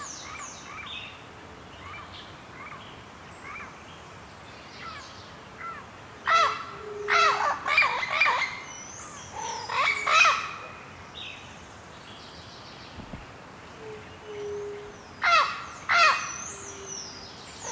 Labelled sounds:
Turquoise-fronted Amazon (Amazona aestiva)
- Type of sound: call